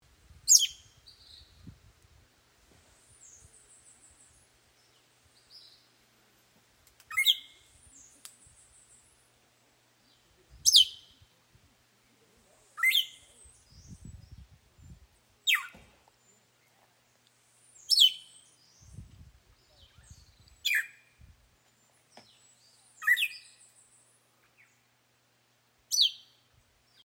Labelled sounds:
Pearly-eyed Thrasher (Margarops fuscatus)
- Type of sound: song
- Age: adult
- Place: Parque Ecológico Monte del Estado (near San Germán), Caín Alto, San Germán, Puerto Rico
- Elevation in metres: 850
- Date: 2024-02-16 10:00
- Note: About 5m away in forest edge